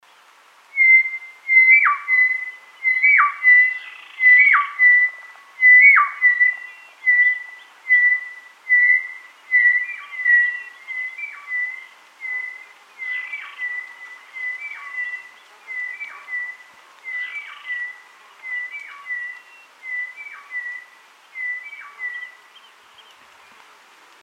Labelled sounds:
East Coast Boubou (Laniarius sublacteus)
- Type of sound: song
- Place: Arabuko-Sokoke Forest, Kenya
- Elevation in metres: 60
- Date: 2018-12-05 10:04